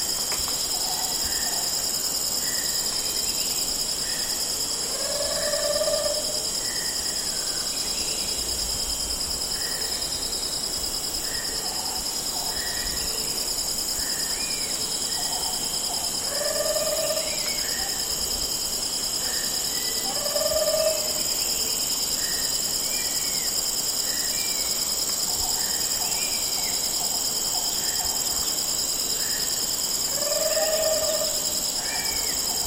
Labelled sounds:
Golden-whiskered Barbet (Psilopogon chrysopogon)
- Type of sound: call